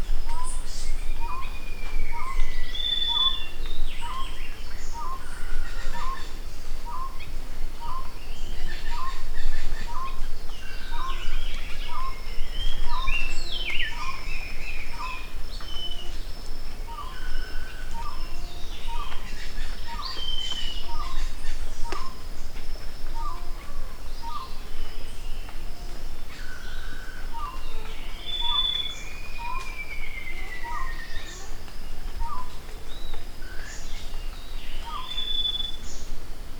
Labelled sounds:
Tody Motmot (Hylomanes momotula)
- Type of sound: song
- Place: Pooks Hill Lodge (near Springfield), Cayo District, Belize
- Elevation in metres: 90
- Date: 2023-04-21 05:56